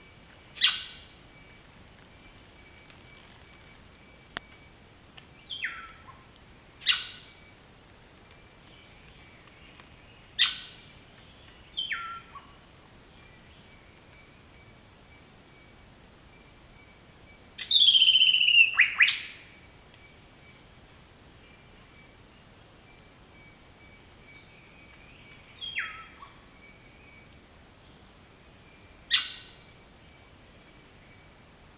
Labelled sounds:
Tooth-billed Bowerbird (Scenopoeetes dentirostris)
- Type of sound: song